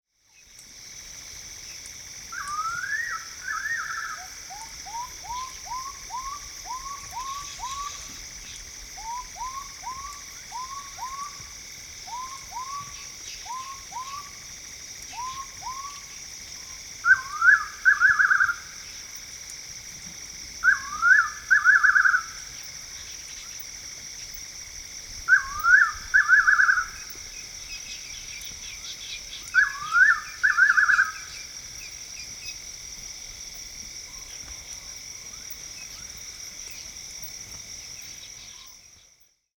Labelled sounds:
Fiery-necked Nightjar (Caprimulgus pectoralis)
- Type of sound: song
- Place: Kafue National Park, Zambia
- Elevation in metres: 1100
- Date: 2023-08-25 22:00